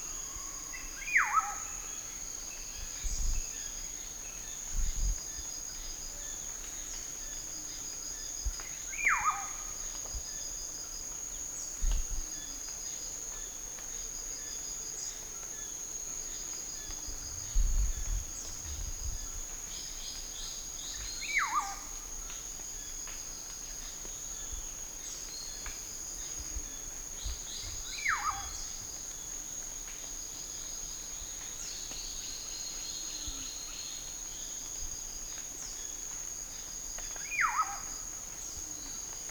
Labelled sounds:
Wetar Oriole (Oriolus finschi)
- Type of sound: song